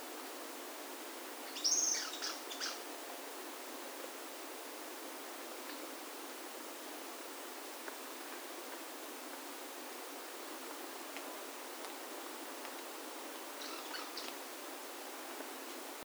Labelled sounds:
Yellow-bellied Chat-Tyrant (Silvicultrix diadema)
- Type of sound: call